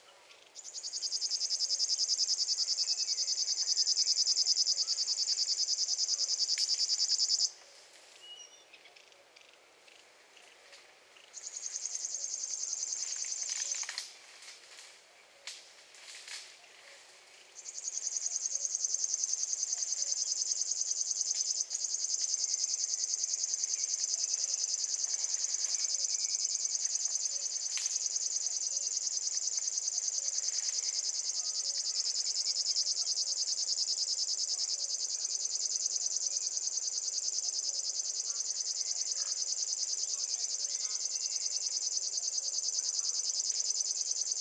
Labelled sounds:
River Warbler (Locustella fluviatilis)